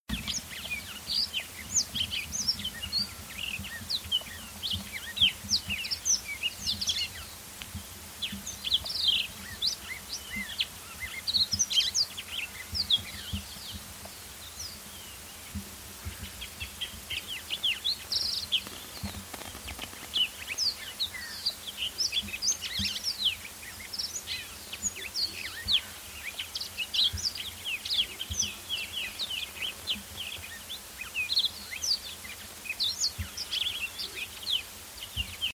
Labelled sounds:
Black-throated Canary (Crithagra atrogularis)
- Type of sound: song
- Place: Grahamstown, Western District, Eastern Cape, South Africa
- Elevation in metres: 500
- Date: 2015-04-04 11:30
- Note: Slight filtering of background noise. Habitat was dry Acacia Karoo. Birds feeding on grass seeds on the road sides